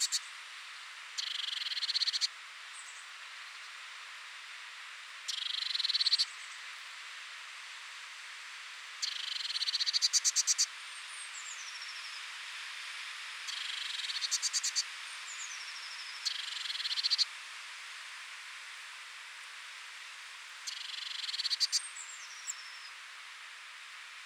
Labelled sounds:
Eurasian Blue Tit (Cyanistes caeruleus)